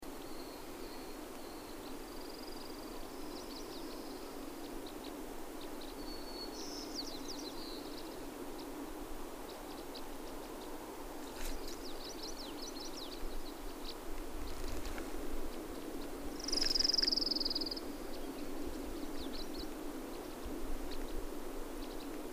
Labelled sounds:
Red Crossbill (Loxia curvirostra)
- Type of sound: flight call
- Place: Tofino/Ucluelet Airport, Vancouver Island, British Columbia, Canada
- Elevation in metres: 30
- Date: 2014-05-01 08:40
- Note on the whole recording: Calls from three fairly distant Type 7 birds in flight. Matt Young agrees that these are Type 7. Forest in the vicinity is predominantly Sitka spruce and western hemlock